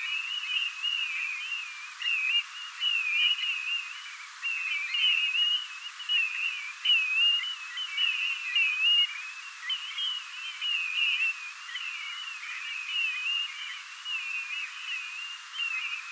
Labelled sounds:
Grey Plover (Pluvialis squatarola)
- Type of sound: nocturnal flight call